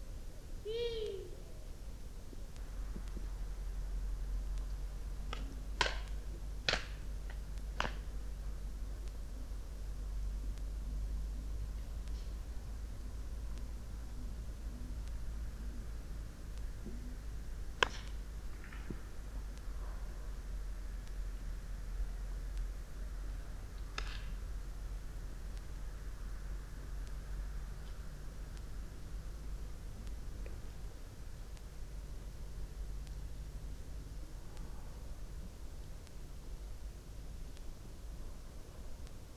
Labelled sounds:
Long-eared Owl (Asio otus)
- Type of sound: call